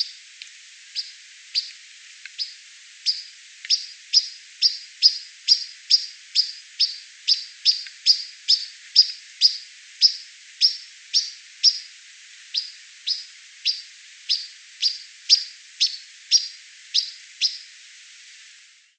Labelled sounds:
European Pied Flycatcher (Ficedula hypoleuca)
- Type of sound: call